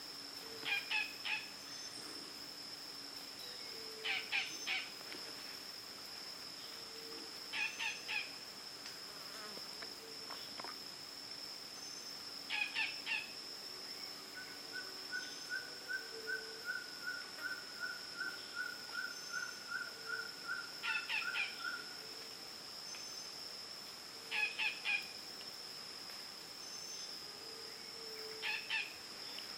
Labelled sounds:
Pale-bellied Tyrant-Manakin (Neopelma pallescens)
- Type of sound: call
- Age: adult
- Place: Taquaral de Goiás, Taquaral de Goiás, Goiás, Brazil
- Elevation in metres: 750
- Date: 2023-02-13 9:20
- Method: in the hand